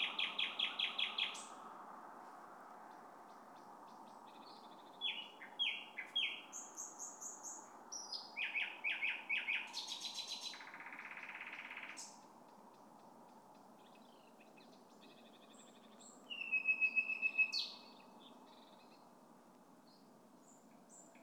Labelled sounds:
Common Nightingale (Luscinia megarhynchos)
- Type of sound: song